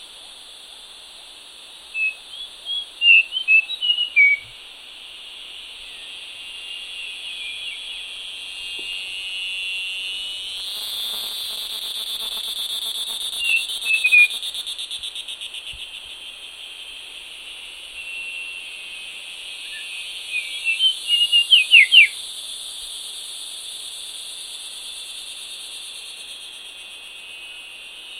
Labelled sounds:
Mountain Blackeye (Zosterops emiliae)
- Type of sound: call, song
- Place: Mount Kinabalu, Summit Trail, Sabah, Borneo, Malaysia
- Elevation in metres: 2100
- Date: 2015-11-05 10:00